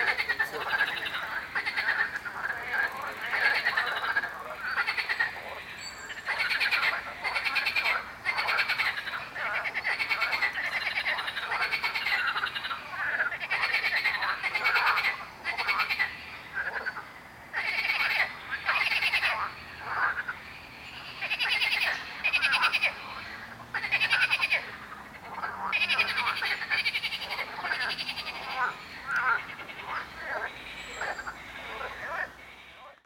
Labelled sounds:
Marsh Frog (Pelophylax ridibundus)